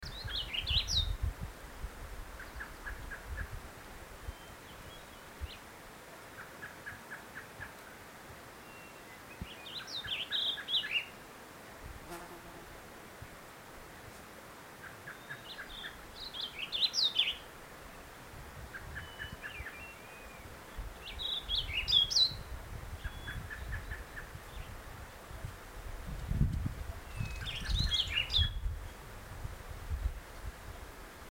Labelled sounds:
Warbling Vireo (Vireo gilvus)
- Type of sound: song
- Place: Arizona (near Hereford), Cochise County, Arizona, United States
- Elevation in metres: 2300
- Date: 2017-06-10 11:30
- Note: Little to no editing of the recording. Recorded at Comfort Spring which has riparian habitat in a Pine, Fir, Oak woodland. Male singing has a female present. I saw both birds and seemed like they were paired up